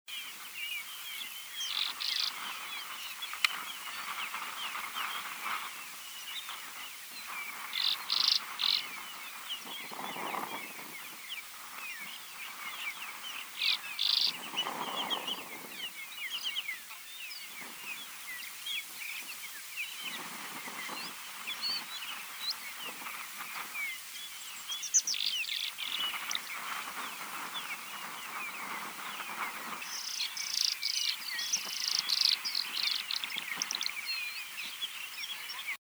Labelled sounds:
White-rumped Swallow (Tachycineta leucorrhoa)
- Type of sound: call
- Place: Bolivia Wet pasture north of Trinidad, Beni dept., Bolivia
- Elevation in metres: 160
- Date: 2011-09-08 11:15